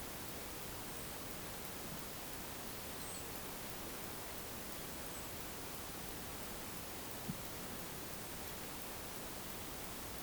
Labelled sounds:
Common Chaffinch (Fringilla coelebs)
- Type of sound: "robin" call, alarm call, call, high-pitched call
- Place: Davron, Yvelines, Île-de-France, France
- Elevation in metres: 110
- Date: 2020-04-09 07:00